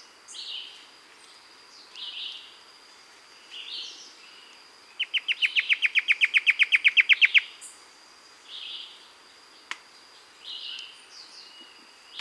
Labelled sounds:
Black-hooded Antwren (Formicivora erythronotos)